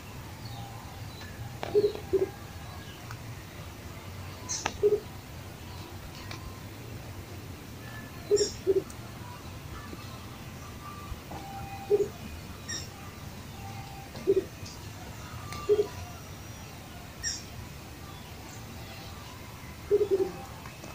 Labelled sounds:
Andean Motmot (Momotus aequatorialis)
- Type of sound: call
- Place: San Agustin, Huila, Colombia
- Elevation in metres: 1600
- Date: 2021-02-25 10:00
- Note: Vereda Alto de los Andaquíes